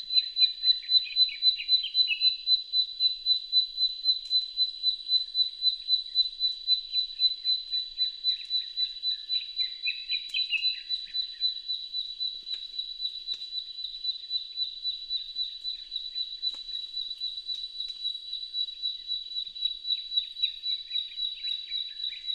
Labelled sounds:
Olive-green Camaroptera (Camaroptera chloronota)
- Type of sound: song